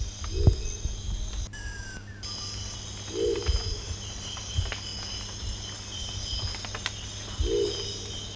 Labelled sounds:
Crested Owl (Lophostrix cristata)
- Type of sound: call
- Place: Cocha Cashu Biological Station, Manu National Park, Peru
- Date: 2001-09-07
- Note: deep calls. Habitat: Evergreen lowland forest, Flood plain forest. Ref: CC6A570